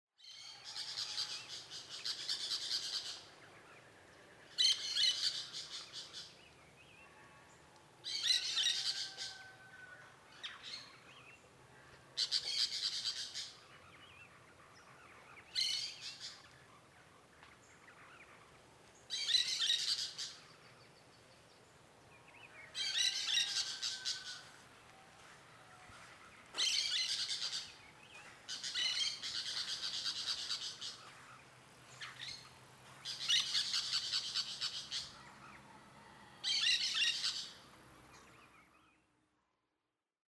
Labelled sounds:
Orange-chinned Parakeet (Brotogeris jugularis)
- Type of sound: call
- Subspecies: jugularis
- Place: El Chiru, Cocle Province, Panama
- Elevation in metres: 50
- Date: 2010-12-28 11:48
- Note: A pair of birds perched atop a dead palm stump in a garden